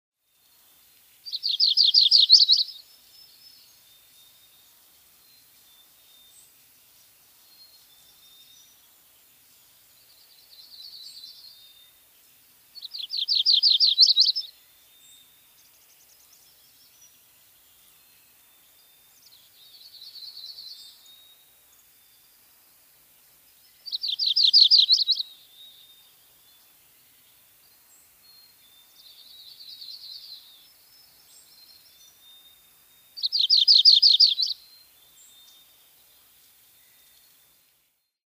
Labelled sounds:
Audubon's Warbler (Setophaga auduboni)
- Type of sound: song
- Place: Chapman Saddle Rd, Sierra County, California, United States
- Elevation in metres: 1700
- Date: 2022-05-24 05:42